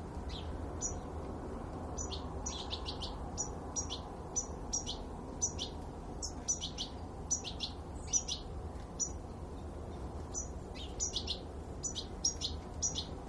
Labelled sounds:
European Goldfinch (Carduelis carduelis)